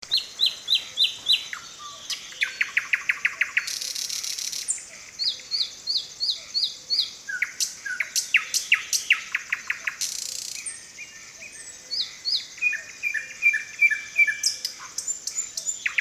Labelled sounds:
Thrush Nightingale (Luscinia luscinia)
- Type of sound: song
- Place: Kilemarskiy Rayon, Mari El Republic, Russian Federation
- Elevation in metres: 90
- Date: 2018-05-17 02:30